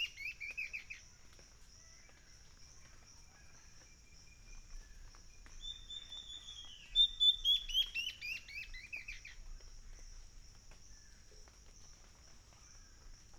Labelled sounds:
Southern Chestnut-tailed Antbird (Sciaphylax hemimelaena)
- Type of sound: song